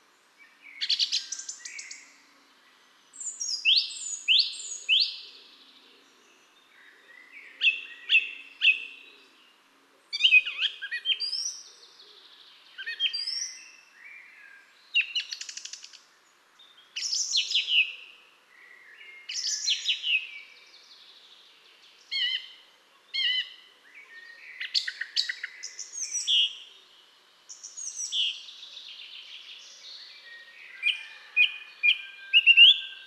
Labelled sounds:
Song Thrush (Turdus philomelos)
- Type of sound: song